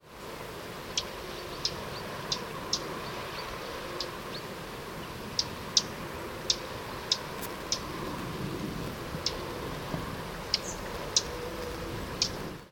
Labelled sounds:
Dusky Warbler (Phylloscopus fuscatus)
- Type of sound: call
- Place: Gotland, Gotland County, Sweden
- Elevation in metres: 0
- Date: 2021-10-12 17:00
- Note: Normalized audio. Low vegetation, bushes and junipers. The bird was hiding well, moving in difficult terrain and only showing it self briefly. Very easily disturbed